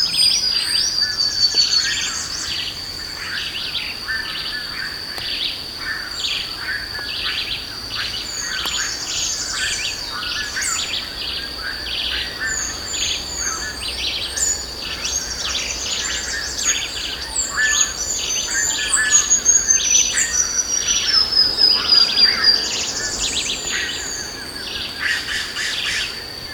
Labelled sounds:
Chestnut-headed Tanager (Thlypopsis pyrrhocoma)
- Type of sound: song